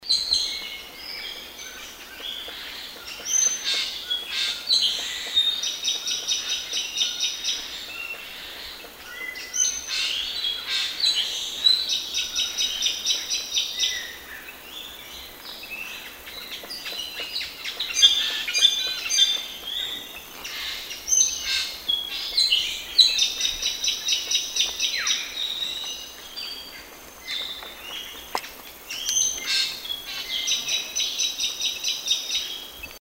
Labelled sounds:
Ashy Drongo (Dicrurus leucophaeus)
- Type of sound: song
- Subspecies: hopwoodi
- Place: Panbari Forest, Golaghat, Assam, India
- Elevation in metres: 100
- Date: 2012-11-25 15:00
- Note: Several species of Drongo were seen here moving through primary forest with thick understory